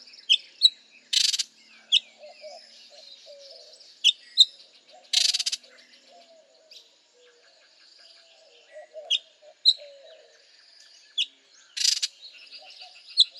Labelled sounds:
Streak-backed Oriole (Icterus pustulatus)
- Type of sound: dawn song